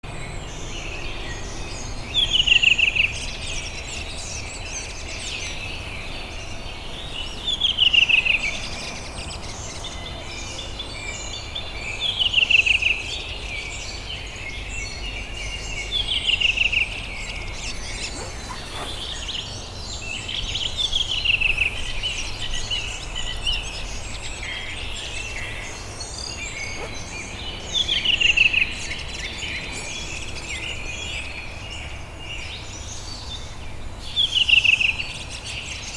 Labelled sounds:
Redwing (Turdus iliacus)
- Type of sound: song
- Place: Bavlinskiy rayon, Respublika Tatarstan, Russian Federation
- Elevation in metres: 240
- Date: 2016-05-03 03:00